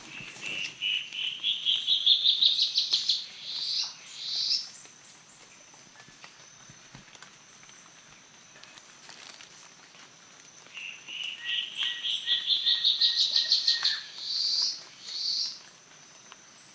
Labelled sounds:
Dusky-throated Antshrike (Thamnomanes ardesiacus)
- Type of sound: song
- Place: Reserva Natural La Isla Escondida, Colombia
- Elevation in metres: 850
- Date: 2017-03-20 07:00